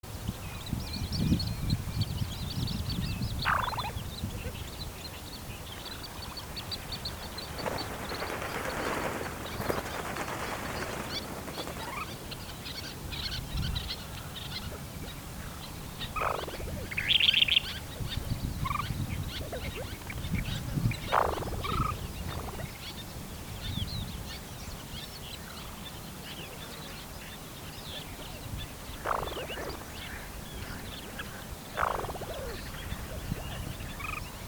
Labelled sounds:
Black-bellied Sandgrouse (Pterocles orientalis)
- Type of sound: call, flight call
- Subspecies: arenarius
- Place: Karaulbazar District, Bukhara Province, Uzbekistan
- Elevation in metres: 220
- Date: 2014-05-08 06:00